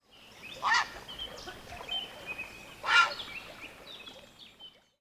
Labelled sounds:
Grey Heron (Ardea cinerea)
- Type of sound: flight call
- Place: Tinja, Gouvernorat de Bizerte, Tunisia
- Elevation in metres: 50
- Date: 2016-02-03 14:15